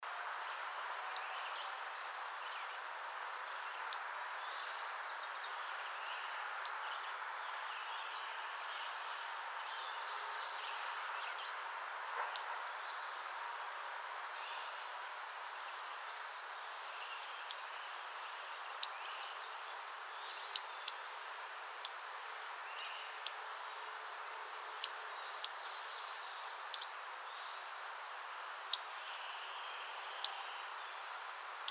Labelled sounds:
Indigo Bunting (Passerina cyanea)
- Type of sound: call, flight call
- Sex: male
- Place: Elsen's Hill, DuPage County, Illinois, United States
- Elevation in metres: 240
- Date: 2016-05-24 06:23